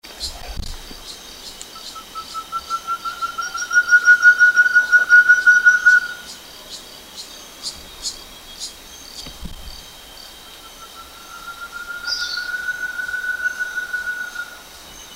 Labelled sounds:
Black-headed Antthrush (Formicarius nigricapillus)
- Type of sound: song
- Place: Las Heliconias Lodge, Volcan Tenorio, Alajuela, Costa Rica
- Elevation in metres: 550
- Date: 2014-01-12 16:30